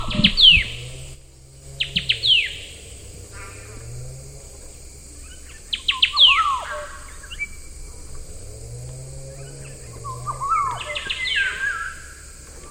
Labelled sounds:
Golden Cuckooshrike (Campochaera sloetii)
- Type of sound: call
- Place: Sorong Timur, Kota Sorong, Papua Barat, Indonesia
- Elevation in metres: 140
- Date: 2017-09-09 15:00